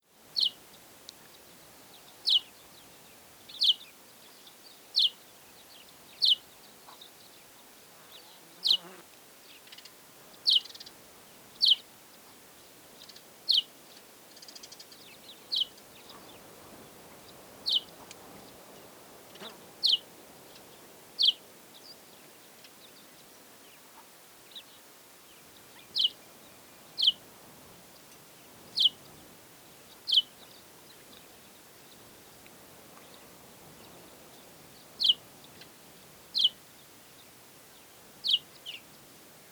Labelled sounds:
Desert Sparrow (Passer simplex)
- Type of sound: song
- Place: Bir Soltane, Matmata, Gabès, Tunisia
- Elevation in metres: 190
- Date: 2016-02-18 11:20